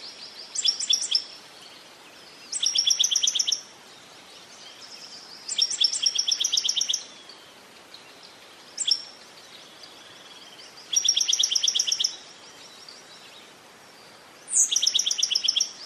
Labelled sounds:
Tumbes Sparrow (Rhynchospiza stolzmanni)
- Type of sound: song